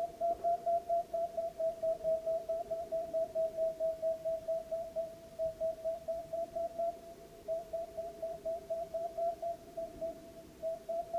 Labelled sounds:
Boreal Owl (Aegolius funereus)